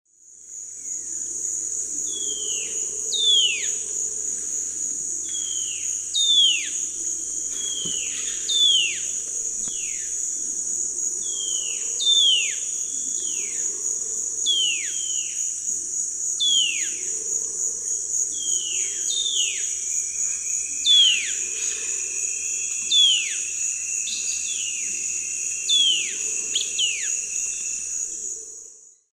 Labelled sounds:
Dot-backed Antbird (Hylophylax punctulatus)
- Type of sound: call, calls
- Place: Orellana: Laguna Añangu ('Napo Wildlife Center'), s-bank Río Napo, Ecuador
- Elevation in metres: 225